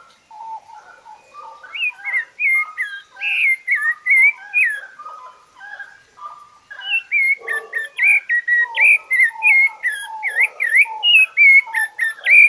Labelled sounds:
Rufous-bellied Thrush (Turdus rufiventris)
- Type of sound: song